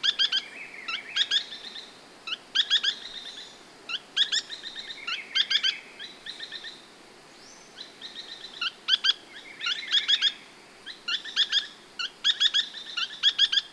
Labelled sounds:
Spix's Spinetail (Synallaxis spixi)
- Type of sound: canto